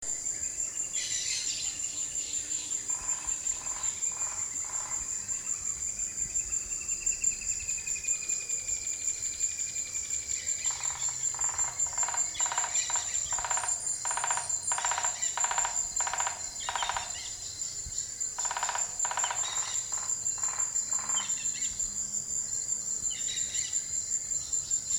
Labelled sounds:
Rufous-breasted Piculet (Picumnus rufiventris)
- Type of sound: drumming
- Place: Rio Branco, Rio Branco, Acre, Brazil
- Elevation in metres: 160
- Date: 2014-05-17 16:40
- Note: Parque Zoobotânico, Universidade Federal do Acre